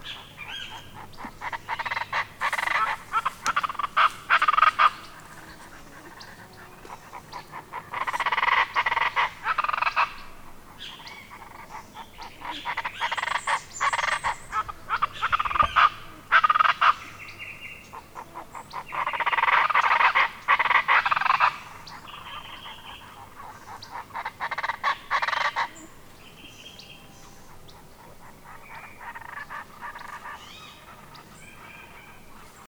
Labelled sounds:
West Mexican Chachalaca (Ortalis poliocephala)
- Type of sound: song